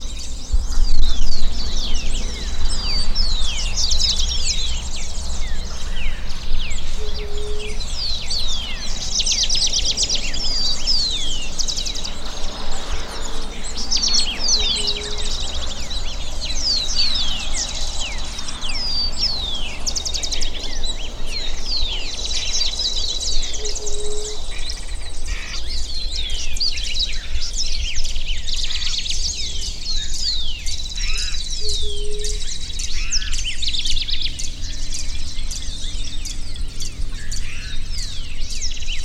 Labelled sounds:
Rufous-collared Sparrow (Zonotrichia capensis)
- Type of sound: dawn song, song
- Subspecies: costaricensis
- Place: Imbabura: 2.5 km NE of Tumbabiro, Ecuador
- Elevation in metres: 2000
- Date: 2021-12-30 06:00